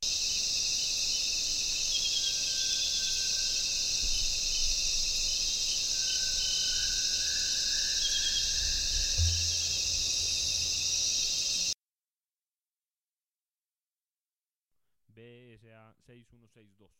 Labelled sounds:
Variegated Tinamou (Crypturellus variegatus)
- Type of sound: song
- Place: PNN Chiribiquete, Solano, Caquetá, Colombia
- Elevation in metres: 350
- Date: 2001-02-01